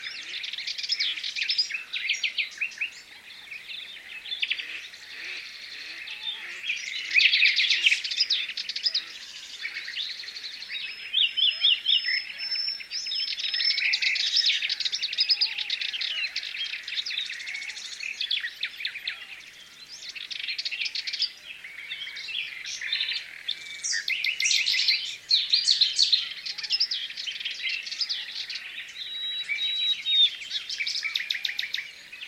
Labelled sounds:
Sardinian Warbler (Curruca melanocephala)
- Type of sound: alarm call, song
- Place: Vauvert, Gard, Languedoc-Roussillon, France
- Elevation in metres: 0
- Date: 2019-04-27 06:36
- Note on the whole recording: The bird heard mostly from garigue/maquis. Recorded in nearby low tree. Clearly a Mediterranean Sylvia, but which one?